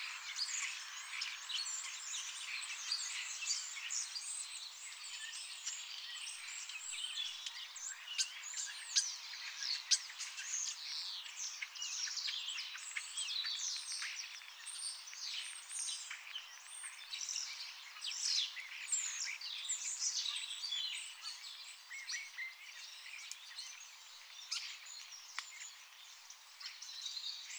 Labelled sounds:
Common Starling (Sturnus vulgaris)
- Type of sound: song